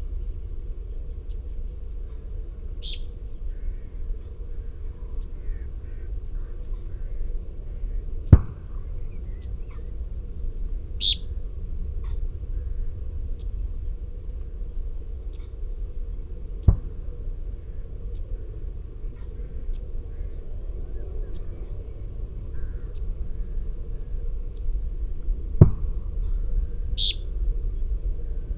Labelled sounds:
Corn Bunting (Emberiza calandra)
- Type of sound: call